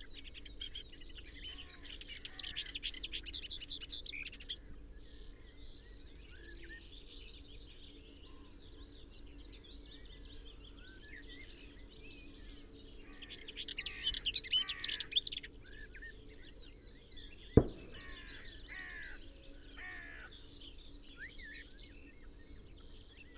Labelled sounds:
Lesser Whitethroat (Curruca curruca)
- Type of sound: song